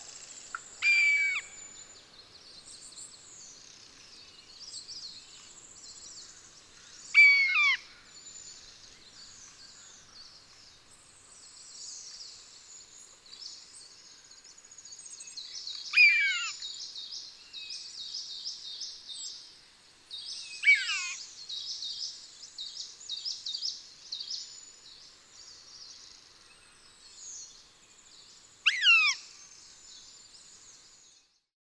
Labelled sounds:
Himalayan Buzzard (Buteo refectus)
- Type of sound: call